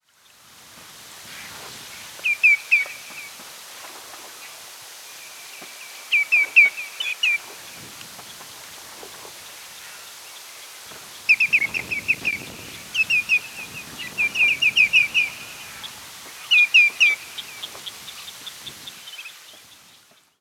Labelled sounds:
Common Greenshank (Tringa nebularia)
- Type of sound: flight call
- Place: 竹林盐场, Beihai, Guangxi, China
- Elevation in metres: 5
- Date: 2023-01-23 11:15
- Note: birds in flight